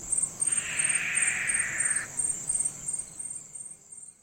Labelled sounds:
Western Barn Owl (Tyto alba)
- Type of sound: call
- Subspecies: affinis
- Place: Sinématiali, Korhogo, Savanes District, Ivory Coast
- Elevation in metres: 320
- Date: 2017-07-06 19:30